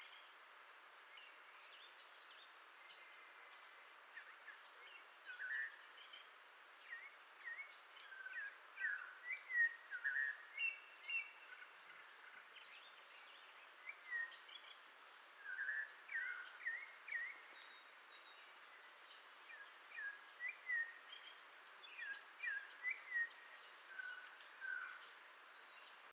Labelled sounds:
Clay-colored Thrush (Turdus grayi)
- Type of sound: song